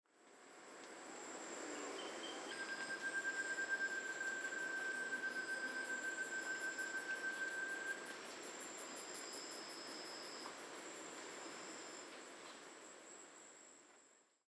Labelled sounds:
Shining Flycatcher (Myiagra alecto)
- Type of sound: song
- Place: Lolobata National Park, Binagara Halmahera, Indonesia
- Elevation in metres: 190
- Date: 2015-01-03 10:06